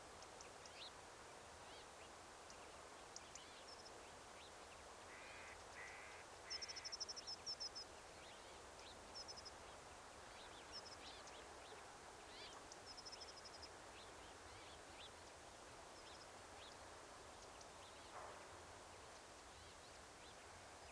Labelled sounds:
Dunnock (Prunella modularis)
- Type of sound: flight call
- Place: Armorique Natural Regional Park (near Ouessant), Finistère, Bretagne, France
- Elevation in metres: 30
- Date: 2018-10-30 09:00